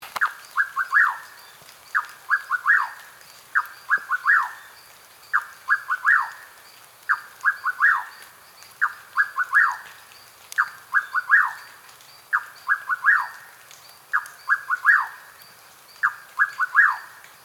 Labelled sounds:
Rufous Nightjar (Antrostomus rufus)
- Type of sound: song
- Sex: male
- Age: adult
- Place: Pousada do Parque, Chapada dos Guimares, Mato Grosso, Brazil
- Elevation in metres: 700
- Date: 2023-09-14 18:00
- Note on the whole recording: About 10m away in a large mango tree near forest edge